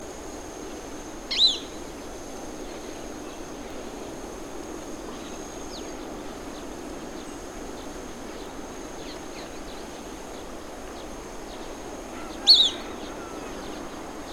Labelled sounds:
Northern Scrub Flycatcher (Sublegatus arenarum)
- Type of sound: song?
- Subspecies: glaber
- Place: Laguna Unare, Anzoategui 0 -, Venezuela
- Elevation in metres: 20
- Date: 2002-08-04 06:00